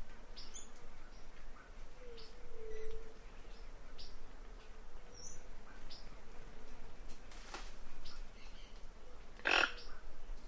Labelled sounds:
Toco Toucan (Ramphastos toco)
- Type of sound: call